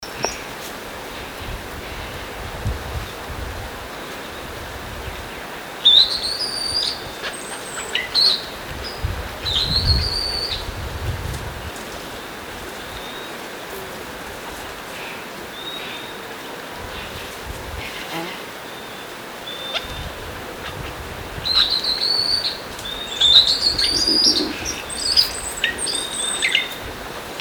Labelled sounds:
Giant Cowbird (Molothrus oryzivorus)
- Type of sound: call, song
- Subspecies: oryzivorus
- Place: Cordillera, Departamento de Santa Cruz, Bolivia
- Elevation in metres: 550
- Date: 2017-10-01 11:30
- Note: mystery sound was solved by Daniel Lane, thanks again